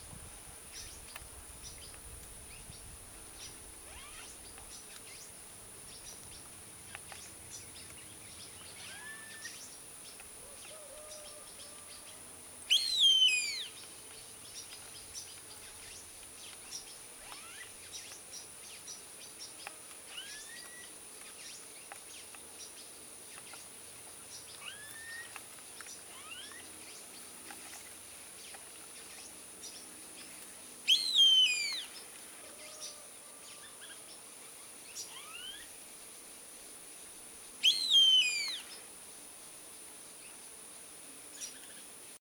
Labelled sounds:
Grey-lined Hawk (Buteo nitidus)
- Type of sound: call